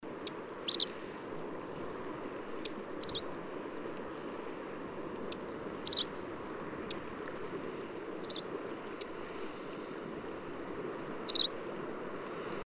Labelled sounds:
Pallas's Reed Bunting (Emberiza pallasi)
- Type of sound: call
- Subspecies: pallasi
- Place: Bayankhongorijn Khukh Nuur, Mongolia
- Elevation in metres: 3100
- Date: 2013-06-03 15:08